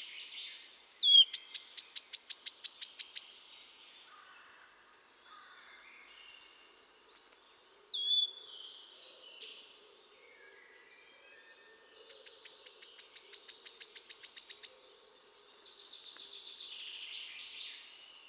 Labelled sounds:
Wood Warbler (Phylloscopus sibilatrix)
- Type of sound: alarm call